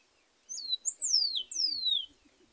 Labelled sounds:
Rufous-collared Sparrow (Zonotrichia capensis)
- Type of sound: song
- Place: El Guayabo (Neira, Caldas), Colombia
- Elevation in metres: 3400
- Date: 2024-02-28 05:49
- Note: en arbusto a borde de carretera